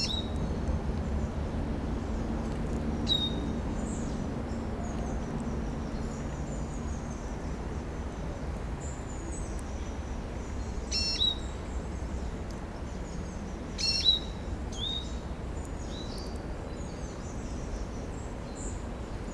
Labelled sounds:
Eurasian Siskin (Spinus spinus)